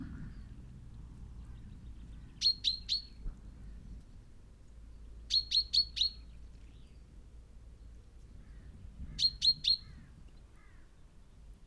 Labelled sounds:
Common Chaffinch (Fringilla coelebs)
- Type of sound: call, song
- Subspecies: coelebs
- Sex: male
- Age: adult
- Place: Ryedale District (near Helperthorpe), North Yorkshire, England, United Kingdom
- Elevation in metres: 90
- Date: 2021-02-15 07:55